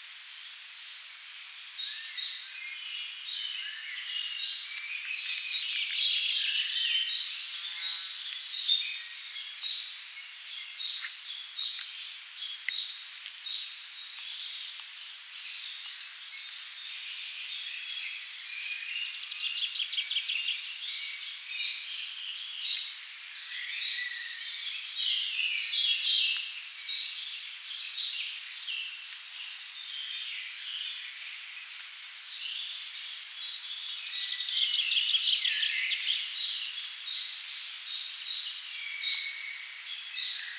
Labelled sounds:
Collared Flycatcher (Ficedula albicollis)